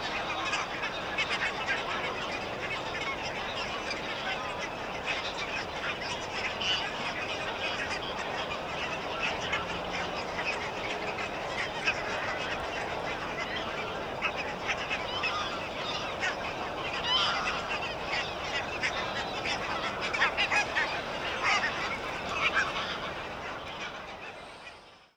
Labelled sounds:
Barnacle Goose (Branta leucopsis)
- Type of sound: call